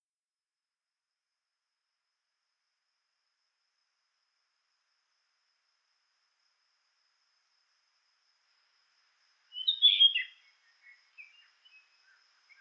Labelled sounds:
White-crowned Robin-Chat (Cossypha albicapillus)
- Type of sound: song
- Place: Serrekunda, Kanifing Municipal Council, West Coast Region, Gambia
- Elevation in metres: 10
- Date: 2018-10-17 08:15